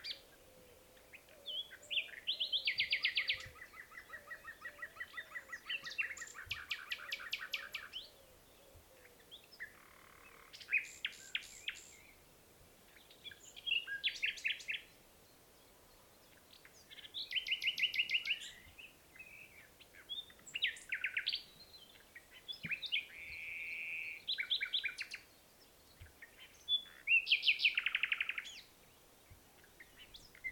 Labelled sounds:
Common Nightingale (Luscinia megarhynchos)
- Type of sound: song